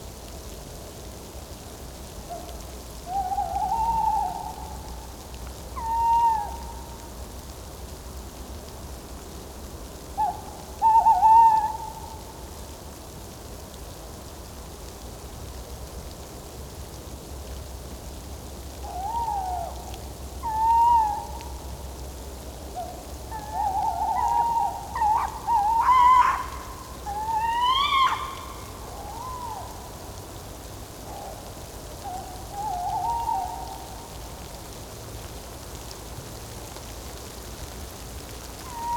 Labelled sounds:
Tawny Owl (Strix aluco)